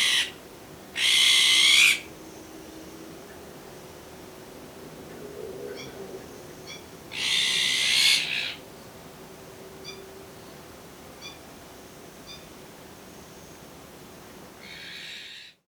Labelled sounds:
Iberian Magpie (Cyanopica cooki)
- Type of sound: call